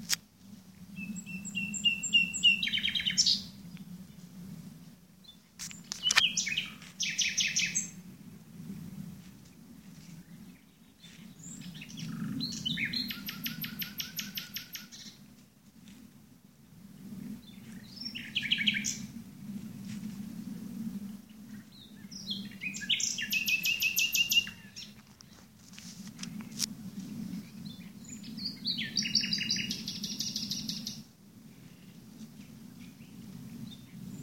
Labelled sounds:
Common Nightingale (Luscinia megarhynchos)
- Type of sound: song